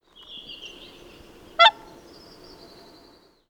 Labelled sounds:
Whooper Swan (Cygnus cygnus)
- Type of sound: call
- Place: Ulsváhke, Hamarøy, Nordland, Norway
- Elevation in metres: 220
- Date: 2021-06-08 16:45
- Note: Pair in breeding territory